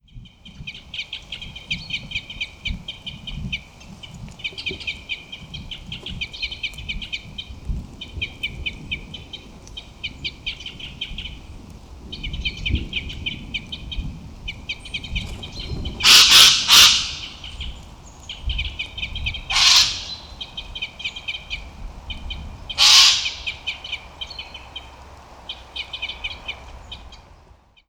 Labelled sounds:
Red Crossbill (Loxia curvirostra)
- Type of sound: call
- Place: Longobucco, Province of Cosenza, Calabria, Italy
- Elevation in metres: 1400
- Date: 2022-08-09 13:10
- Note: On the top of a Pine